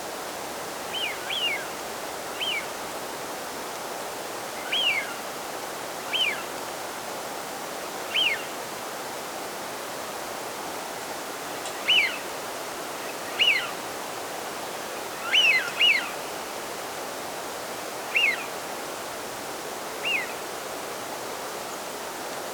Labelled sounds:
Eurasian Wigeon (Mareca penelope)
- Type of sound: nocturnal flight call
- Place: Chassey, Côte-d'Or, Bourgogne-Franche-Comté, France
- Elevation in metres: 320
- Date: 2022-09-24 02:36